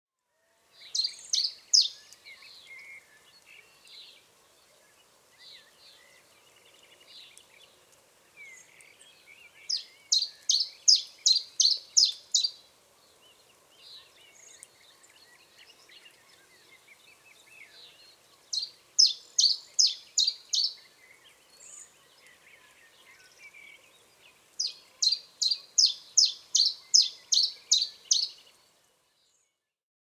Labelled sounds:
Common Chiffchaff (Phylloscopus collybita)
- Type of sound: song
- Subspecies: menzbieri
- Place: Darkesh, Maneh Va Samalqan, North Khorasan Province, Iran
- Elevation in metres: 1400
- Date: 2022-04-29 17:55